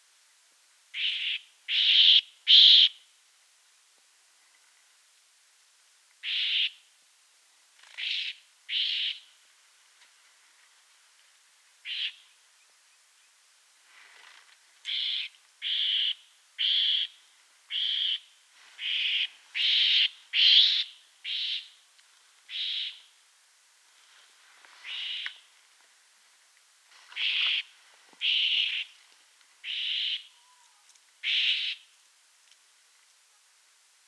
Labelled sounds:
Corsican Nuthatch (Sitta whiteheadi)
- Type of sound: alarm call, call
- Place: Quenza, Corse-du-Sud, Corse, France
- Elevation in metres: 1200
- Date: 2019-04-06 07:00